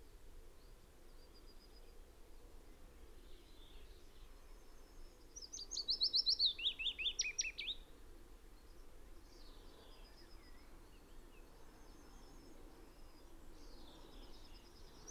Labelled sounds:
Willow Warbler (Phylloscopus trochilus)
- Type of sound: song